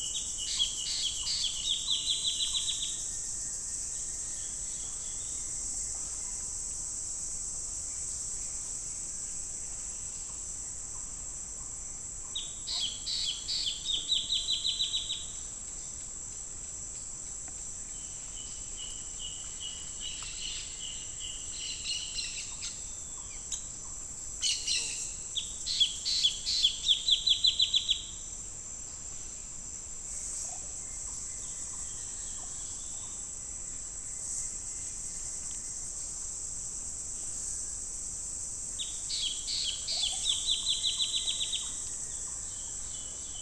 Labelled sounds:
Striated Antbird (Drymophila devillei)
- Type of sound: song